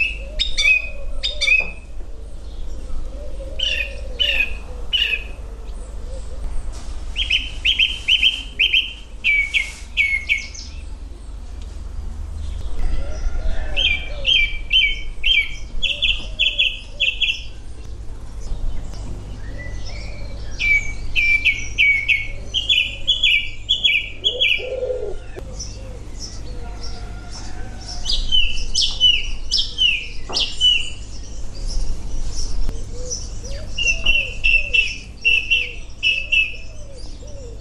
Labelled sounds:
Song Thrush (Turdus philomelos)
- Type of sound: song